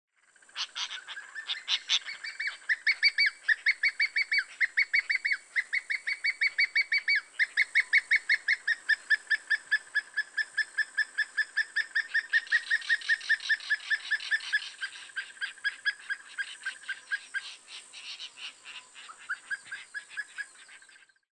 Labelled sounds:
Bradfield's Hornbill (Lophoceros bradfieldi)
- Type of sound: song
- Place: Mahango Game reserve, Namibia
- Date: 2016-11-18 9:00